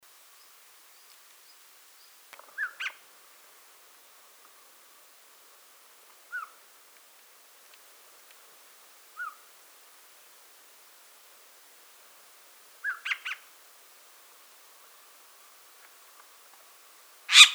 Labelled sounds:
Siberian Jay (Perisoreus infaustus)
- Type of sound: call
- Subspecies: sibericus
- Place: Erdene, Ulaanbaatar (approx location), Mongolia
- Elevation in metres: 2000
- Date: 2019-05-21 09:19